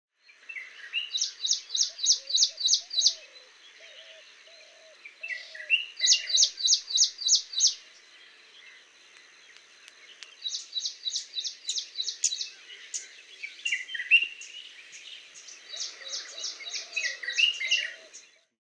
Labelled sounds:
Ashy Prinia (Prinia socialis)
- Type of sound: song
- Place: Near Bickatty, The Nilgiris County, Tamil Nadu, India
- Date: 2017-04-17 6:15